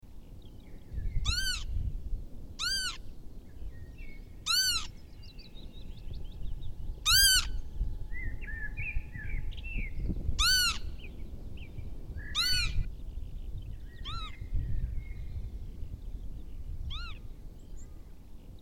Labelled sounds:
Northern Lapwing (Vanellus vanellus)
- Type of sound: alarm call
- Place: Enschede, Enschede, Overijssel, Netherlands
- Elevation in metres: 30
- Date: 2016-05-01 10:00